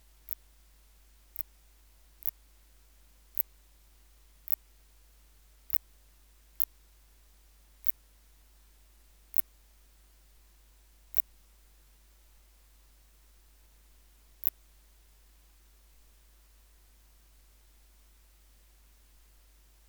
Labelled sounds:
Mediterranean Katydid (Phaneroptera nana)
- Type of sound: ? calling song